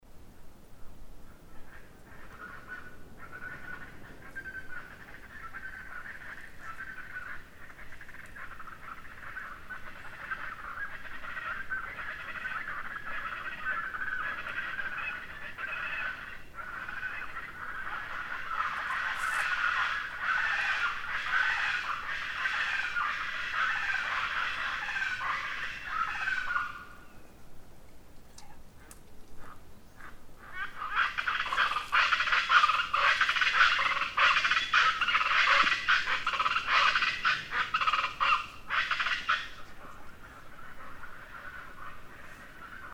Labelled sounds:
Rufous-bellied Chachalaca (Ortalis wagleri)
- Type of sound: call
- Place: ~ 2km north of San Pancho Nayarit Mexico, Mexico
- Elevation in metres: 67
- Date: 2008-12-15
- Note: group of birds calling spontaneously